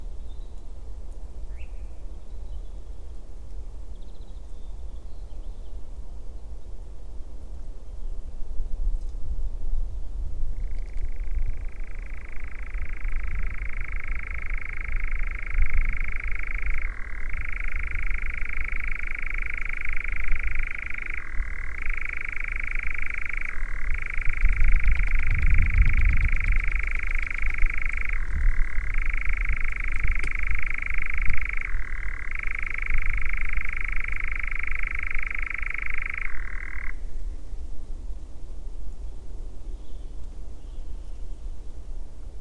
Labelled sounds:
European Nightjar (Caprimulgus europaeus)
- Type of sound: song
- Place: Bishops Wood, near Chipnall, Shropshire/Staffordshire, England, United Kingdom
- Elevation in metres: 140
- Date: 2023-05-24 21:30